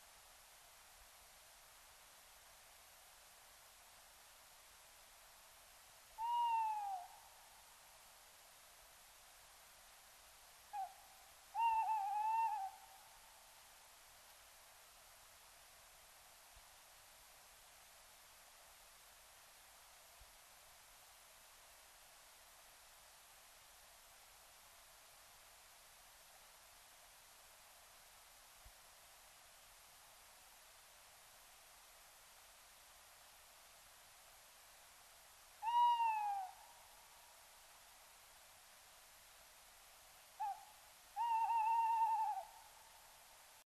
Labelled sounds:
Tawny Owl (Strix aluco)
- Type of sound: song